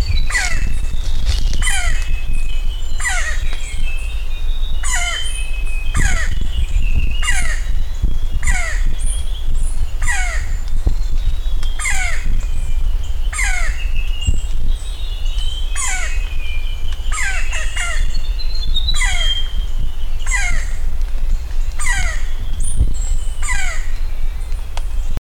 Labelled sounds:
Powerful Woodpecker (Campephilus pollens)
- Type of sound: call